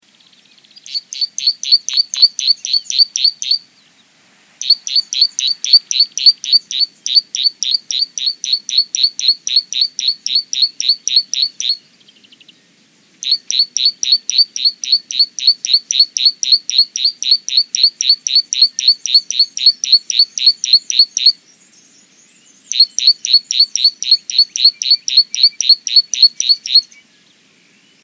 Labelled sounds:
Karoo Prinia (Prinia maculosa)
- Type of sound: song
- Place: West Coast National Park, West Coast DC, Western Cape, South Africa
- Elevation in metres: 50
- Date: 2017-08-11 09:30
- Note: Loud rasping calls from this ubiquitous strandveld passerine. Also some audible wing flapping as its flits from shrub to shrub